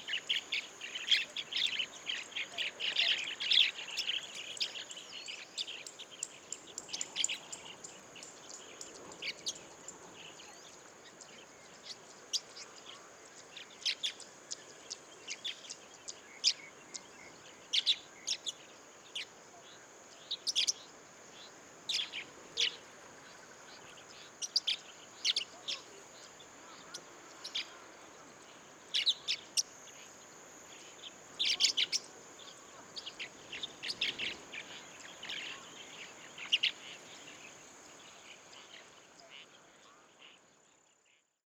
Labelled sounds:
Grey-headed Lovebird (Agapornis canus)
- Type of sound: call